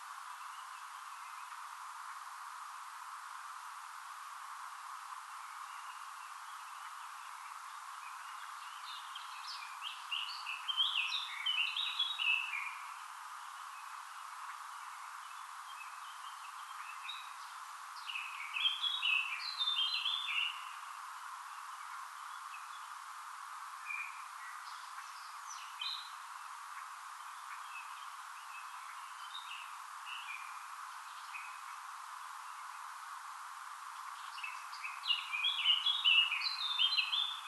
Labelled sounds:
Eurasian Blackcap (Sylvia atricapilla)
- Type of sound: song